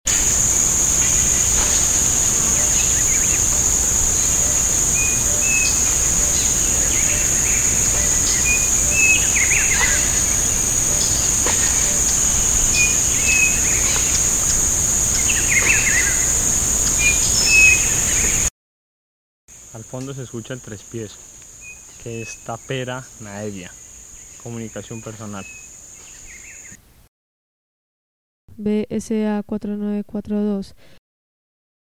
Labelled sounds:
Striped Cuckoo (Tapera naevia)
- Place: SFF Los Colorados, Colombia
- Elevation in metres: 300
- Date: 1996-01-08